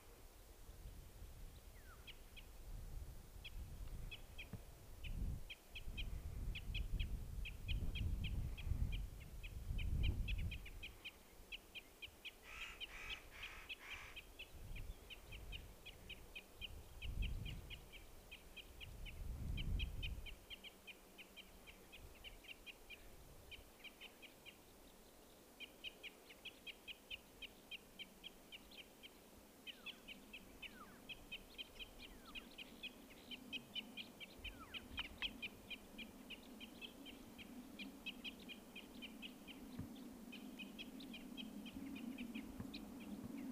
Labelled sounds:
Red Crossbill (Loxia curvirostra)
- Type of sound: call